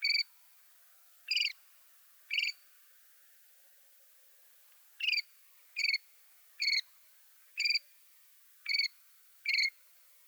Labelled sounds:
Loggerhead Shrike (Lanius ludovicianus)
- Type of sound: song